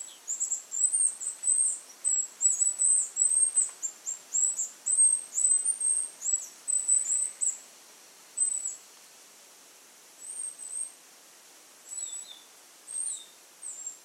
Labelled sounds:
Bagobo Babbler (Leonardina woodi)
- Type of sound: song